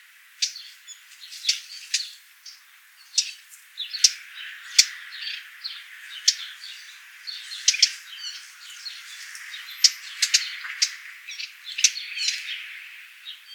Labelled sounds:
Eurasian Blackcap (Sylvia atricapilla)
- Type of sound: alarm call, call, two types of call
- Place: Montferrier-sur-Lez, Hérault, Occitanie, France
- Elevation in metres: 70
- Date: 2017-03-01 08:00